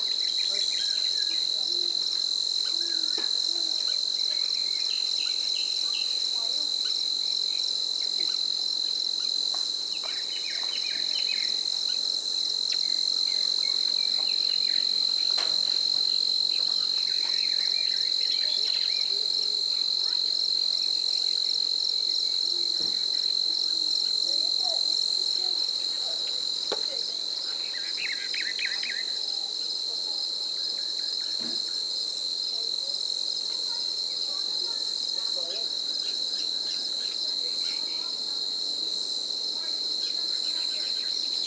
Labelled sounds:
Great Horned Owl (Bubo virginianus)
- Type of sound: song
- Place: White Sands, Doña Ana County, New Mexico, United States
- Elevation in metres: 1700
- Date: 2022-07-10 20:19